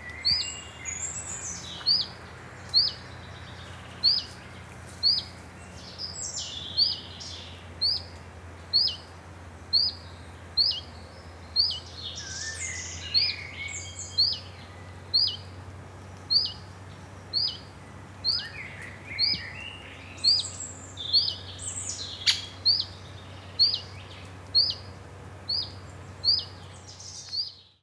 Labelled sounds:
Common Chiffchaff (Phylloscopus collybita)